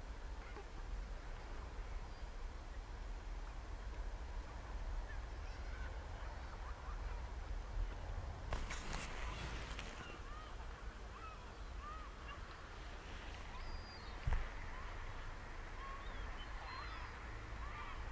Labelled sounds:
Caspian Gull (Larus cachinnans)